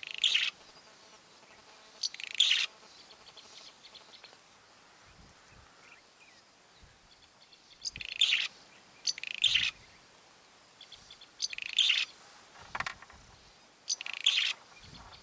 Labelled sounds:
Long-tailed Fiscal (Lanius cabanisi)
- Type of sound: song